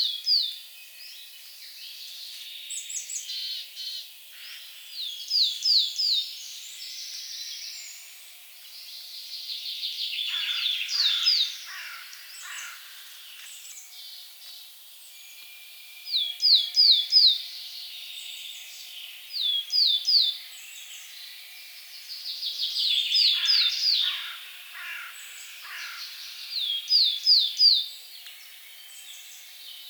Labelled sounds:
Willow Tit (Poecile montanus)